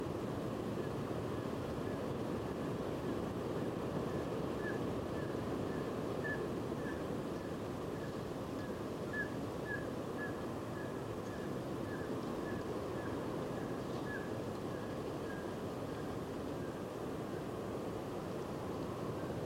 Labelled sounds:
Common Scoter (Melanitta nigra)
- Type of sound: call, flight call, nocturnal flight call
- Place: Great Britain (near Scopwick), Lincolnshire, England, United Kingdom
- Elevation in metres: 20
- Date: 2021-03-18 21:52
- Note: Recorder runs all night in garden in rural Lincolnshire. Noise reduction applied due to fairly strong wind noise